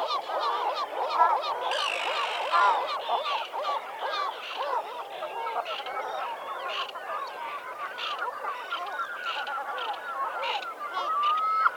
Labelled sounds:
Vega Gull (Larus vegae)
- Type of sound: call